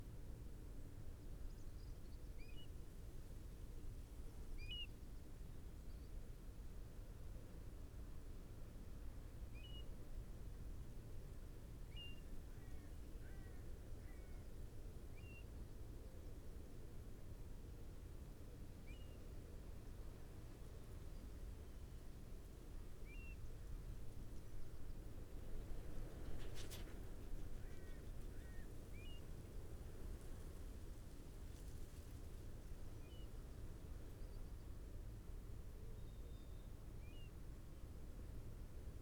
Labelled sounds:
European Golden Plover (Pluvialis apricaria)
- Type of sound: call, flight call
- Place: Ryedale District (near Helperthorpe), North Yorkshire, England, United Kingdom
- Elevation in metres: 80
- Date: 2020-08-23 07:55